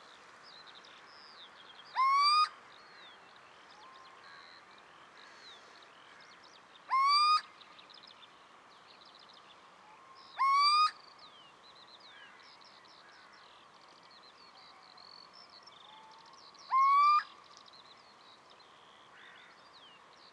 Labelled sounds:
Little Owl (Athene noctua)